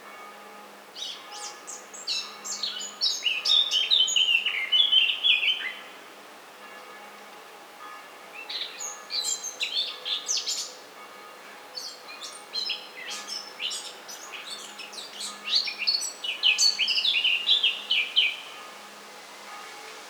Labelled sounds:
Eurasian Blackcap (Sylvia atricapilla)
- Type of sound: song